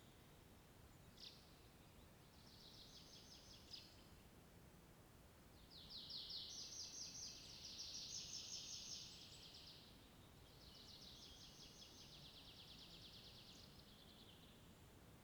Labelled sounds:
Tree Pipit (Anthus trivialis)
- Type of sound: song